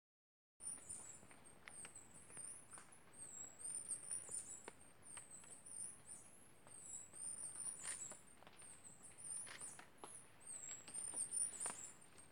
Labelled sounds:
Chestnut-capped Brushfinch (Arremon brunneinucha)
- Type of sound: song
- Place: BioAndina Reserve entrance Road, Guasca, Cundinamarca, Colombia
- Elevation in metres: 2800
- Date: 2016-09-10 15:00